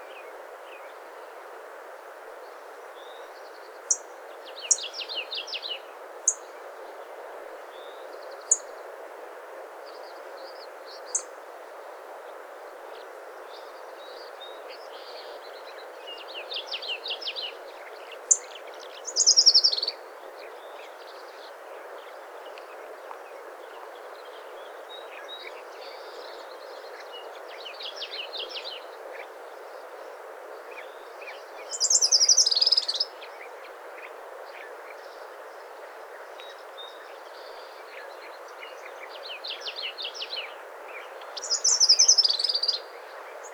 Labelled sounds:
Orange-crowned Warbler (Leiothlypis celata)
- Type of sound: song